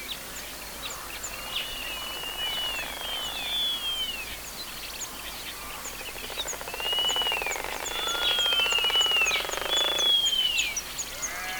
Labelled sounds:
Cape Clapper Lark (Mirafra apiata)